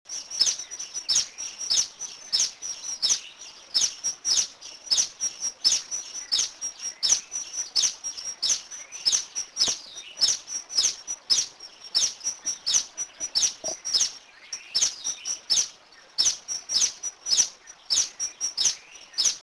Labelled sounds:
Mexican Hermit (Phaethornis mexicanus)
- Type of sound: song
- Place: La Palma-Tecuitata Road, Nayarit, Mexico
- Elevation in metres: 280
- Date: 2014-06-19 09:00
- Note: singing while perched at lek site